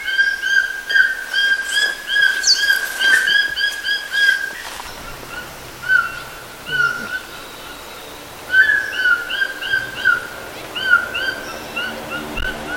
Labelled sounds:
Sulawesi Hawk-Eagle (Nisaetus lanceolatus)
- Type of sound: call
- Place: Lore Lindu National Park, Sulawesi, Indonesia
- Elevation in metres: 1900
- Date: 2015-09-17 10:30